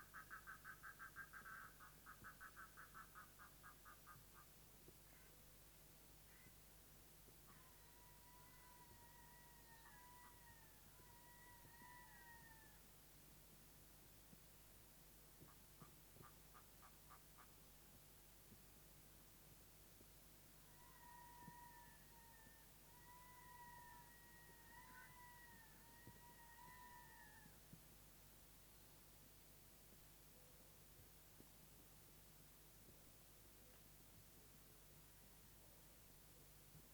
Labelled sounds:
Red-throated Loon (Gavia stellata)
- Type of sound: call